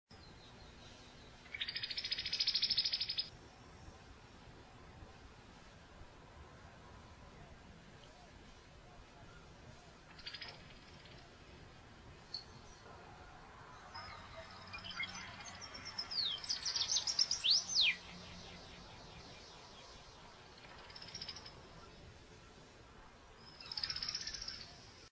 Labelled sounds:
Shiny Cowbird (Molothrus bonariensis)
- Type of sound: song
- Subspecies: bonariensis
- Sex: female, male
- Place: Ayolas, Departamento de Misiones, Paraguay
- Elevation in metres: 80
- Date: 2002-10-27 08:00
- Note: First a chatter or rattle from a female looking for host nests. The rattle can be regarded as the female song. Then a male appeared and flew in a circle around the perched female while singing. At the end the female rattles and flies away